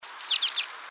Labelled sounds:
Arctic Redpoll (Acanthis hornemanni)
- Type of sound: call
- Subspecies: exilipes
- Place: Vistula River, Warsaw, Poland
- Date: 2009-11-29 9:30
- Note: female, feeding on seeds of Nettle, it is less vocal than common redpoll and good quality is hard to get but I hope will help for comparison and recognizing